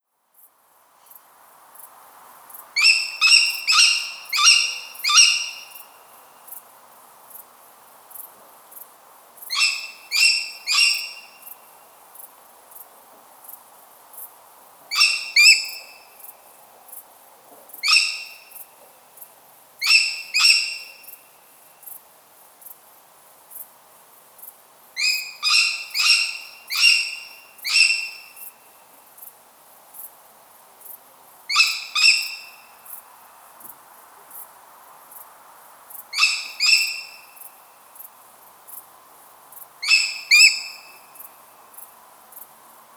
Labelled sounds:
Tawny Owl (Strix aluco)
- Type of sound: alarm call, call
- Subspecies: aluco
- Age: juvenile
- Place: Reina, Saaremaa Parish, Saare maakond, Estonia
- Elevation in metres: 10
- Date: 2020-09-15 21:00
- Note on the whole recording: Slight HPF. Probably a juvenile which has been local here for a while